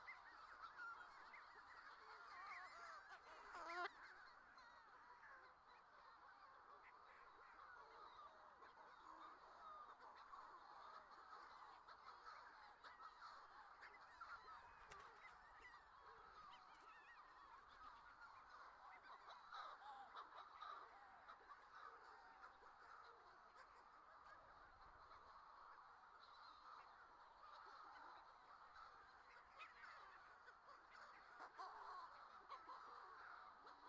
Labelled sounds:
Manx Shearwater (Puffinus puffinus)